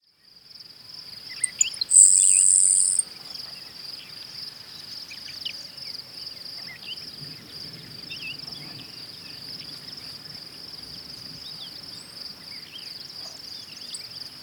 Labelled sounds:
Grasshopper Sparrow (Ammodramus savannarum)
- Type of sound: song
- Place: Grey Cloud Dunes SNA, Washington, Minnesota, United States
- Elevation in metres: 220
- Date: 2011-06-18 08:20